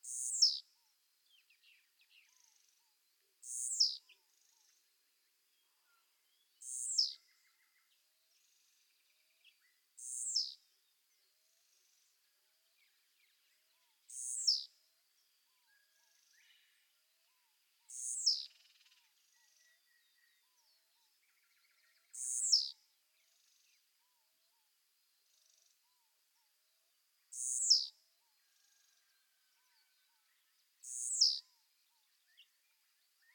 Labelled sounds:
Blue-black Grassquit (Volatinia jacarina)
- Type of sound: song